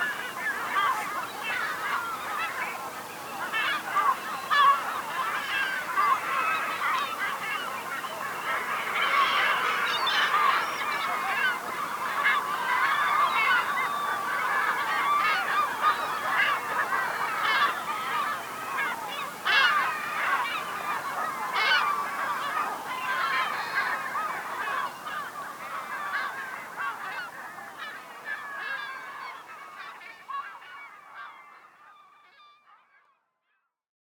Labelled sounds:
Kelp Gull (Larus dominicanus)